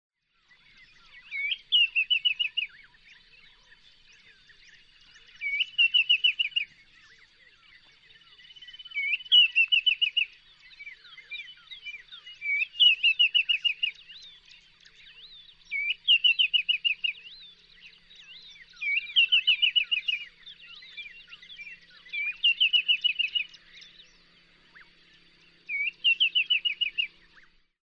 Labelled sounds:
Brown-backed Scrub Robin (Cercotrichas hartlaubi)
- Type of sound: song
- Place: Queen Elizabeth National Park, Uganda
- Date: 2022-06-24 06:00